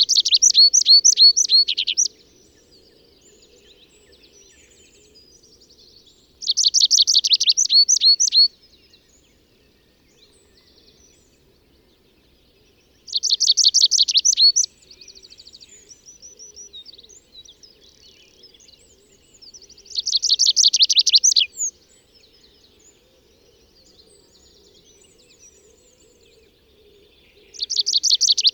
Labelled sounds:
Tree Pipit (Anthus trivialis)
- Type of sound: song